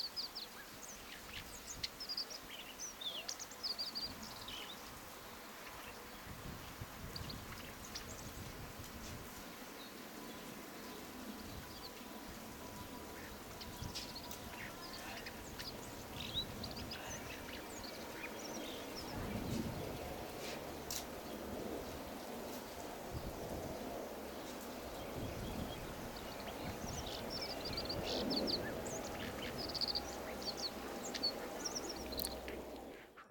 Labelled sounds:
Radde's Accentor (Prunella ocularis)
- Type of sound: song